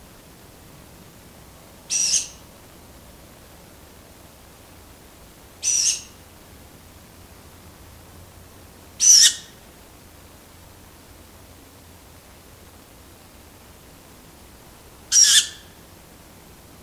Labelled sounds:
Tawny Owl (Strix aluco)
- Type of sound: begging call